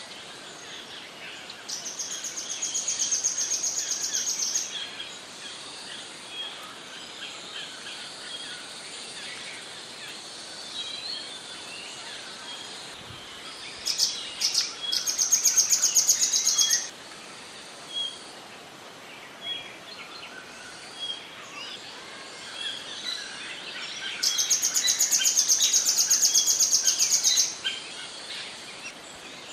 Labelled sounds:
Velvet-fronted Nuthatch (Sitta frontalis)
- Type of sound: call, song
- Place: Bardiya, Bheri, Mid-Western Region, Nepal
- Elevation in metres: 1160
- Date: 2015-05-18 13:00
- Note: edited & empified